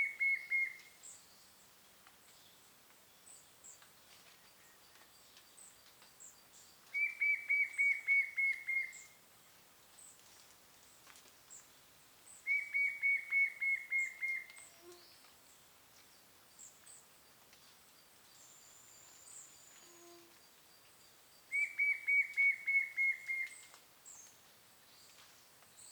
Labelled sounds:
White-shouldered Fire-eye (Pyriglena leucoptera)